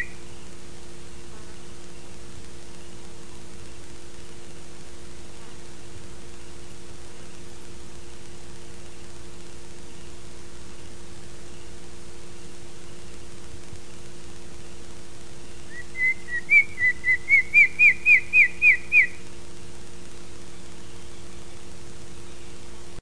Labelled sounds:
White-browed Antpitta (Hylopezus ochroleucus)
- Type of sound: song